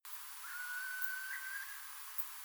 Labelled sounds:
Western Barn Owl (Tyto alba)
- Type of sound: nocturnal flight call
- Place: Angers, Maine-et-Loire, Pays de la Loire, France
- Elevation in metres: 40
- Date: 2020-04-23 22:10